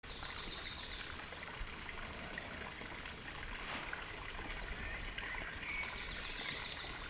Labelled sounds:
Marsh Tit (Poecile palustris)
- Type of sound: call
- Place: Rapino, Provincia di Chieti, Abruzzo, Italy
- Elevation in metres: 800
- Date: 2016-03-28 14:00
- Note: In the forest, in the national park of the Majella, in an area of large presence of pines